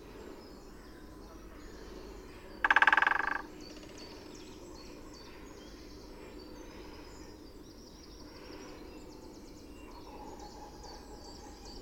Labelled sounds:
Great Spotted Woodpecker (Dendrocopos major)
- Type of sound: drumming